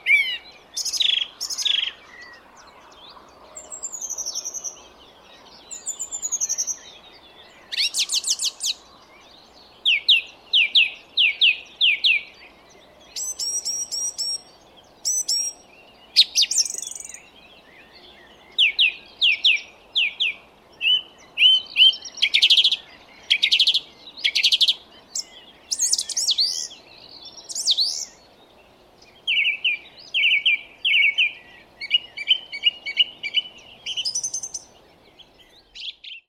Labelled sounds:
Song Thrush (Turdus philomelos)
- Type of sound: song